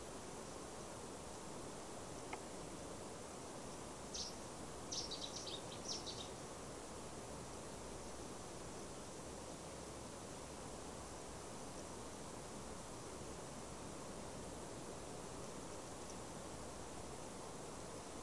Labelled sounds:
Cetti's Warbler (Cettia cetti)
- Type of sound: song